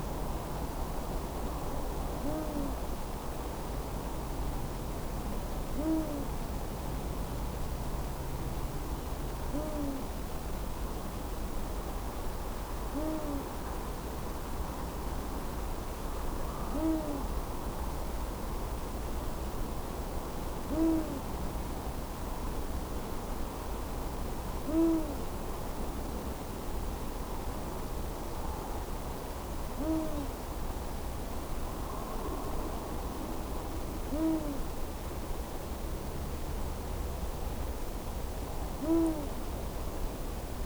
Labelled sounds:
Long-eared Owl (Asio otus)
- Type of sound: song